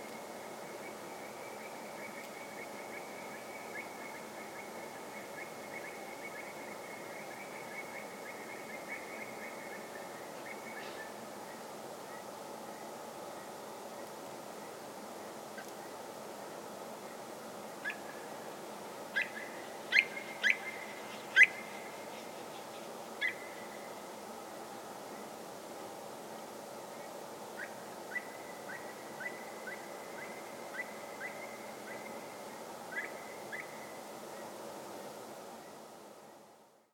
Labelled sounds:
Pied Avocet (Recurvirostra avosetta)
- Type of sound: flight call